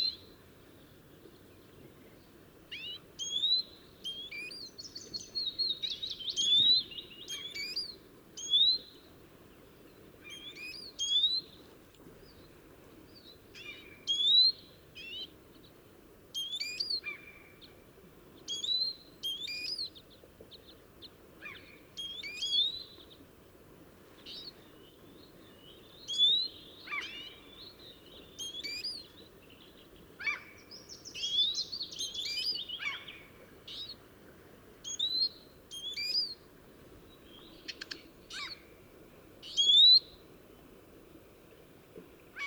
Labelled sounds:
Eurasian Siskin (Spinus spinus)